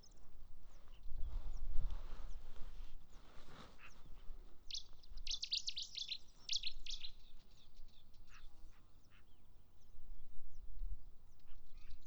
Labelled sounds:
Cetti's Warbler (Cettia cetti)
- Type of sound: song
- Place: Mandria, Paphos, Cyprus
- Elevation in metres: 10
- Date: 2023-04-02 17:30